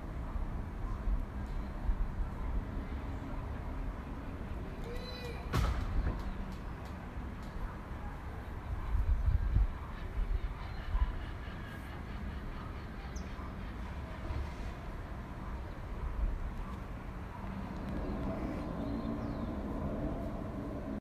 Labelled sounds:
Chilean Elaenia (Elaenia chilensis)
- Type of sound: call